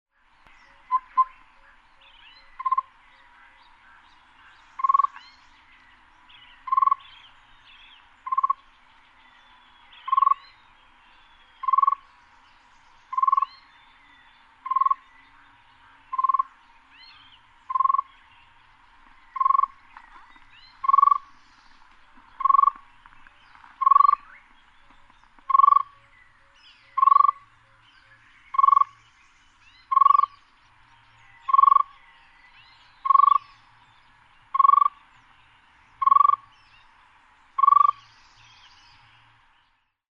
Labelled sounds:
Red-rumped Tinkerbird (Pogoniulus atroflavus)